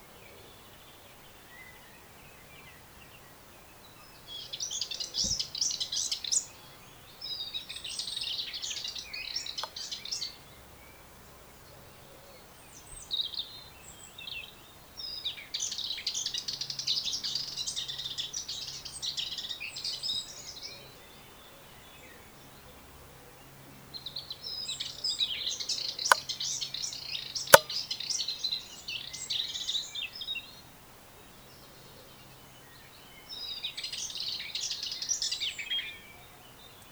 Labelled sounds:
Eastern Subalpine Warbler (Curruca cantillans)
- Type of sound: song